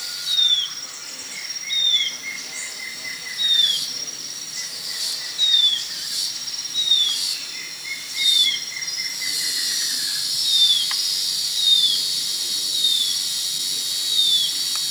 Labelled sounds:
Unicolored Antwren (Myrmotherula unicolor)
- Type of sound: song